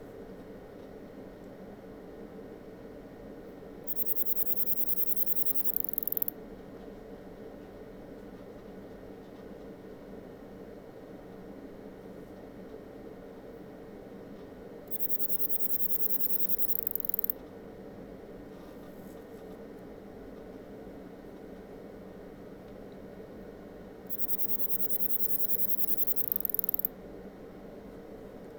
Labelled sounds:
Platycleis affinis
- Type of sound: calling song
- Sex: male
- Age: adult
- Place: Strouma valley: 2 km N of Hursovo village, Bulgaria
- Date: 2008-07-08 20:10
- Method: studio recording